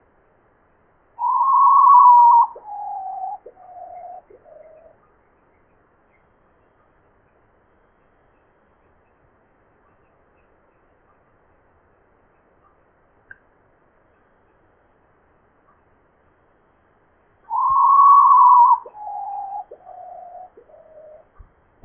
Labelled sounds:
Common Potoo (Nyctibius griseus)
- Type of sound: song
- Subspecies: panamensis
- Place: Casa Divina Lodge, Mindo, Pichincha, Ecuador
- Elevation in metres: 1300
- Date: 2021-09-14 19:24